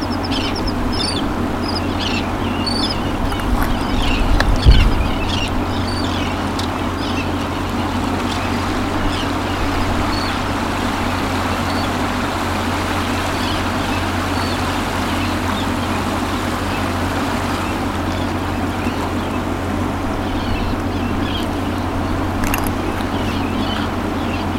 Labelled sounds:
Greater Crested Tern (Thalasseus bergii)
- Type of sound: flight call
- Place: Djibouti anchorage, Djibouti
- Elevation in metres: -10
- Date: 2018-10-28 08:00